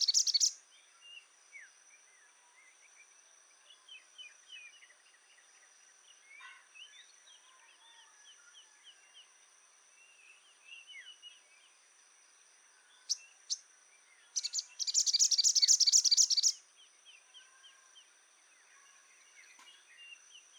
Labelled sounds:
Olive-backed Sunbird (Cinnyris jugularis)
- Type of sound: song